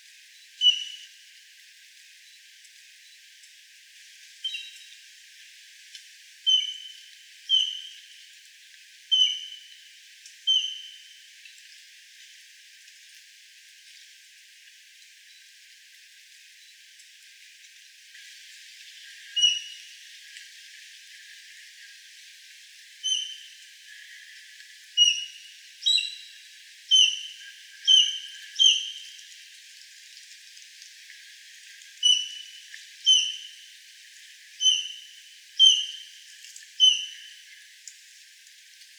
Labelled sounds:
Black-and-white Hawk-Eagle (Spizaetus melanoleucus)
- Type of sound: song